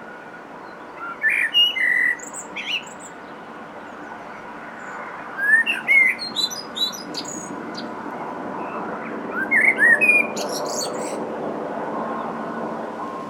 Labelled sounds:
Common Blackbird (Turdus merula)
- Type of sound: song